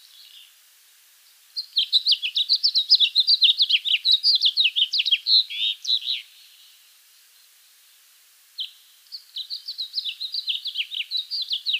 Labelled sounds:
House Finch (Haemorhous mexicanus)